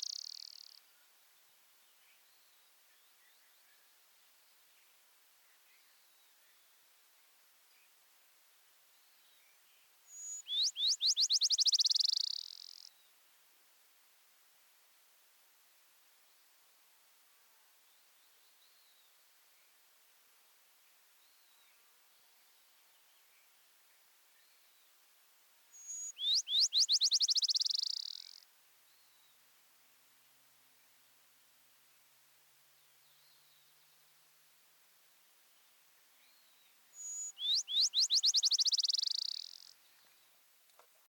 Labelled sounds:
Black-chinned Sparrow (Spizella atrogularis)
- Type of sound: song